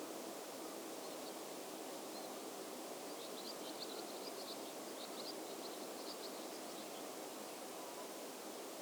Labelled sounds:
Barn Swallow (Hirundo rustica)
- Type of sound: call, flight call, nocturnal flight call
- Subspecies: rustica
- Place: Knott End-on-Sea, Fylde, Lancashire, England, United Kingdom
- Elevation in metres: 0
- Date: 2020-05-25 03:29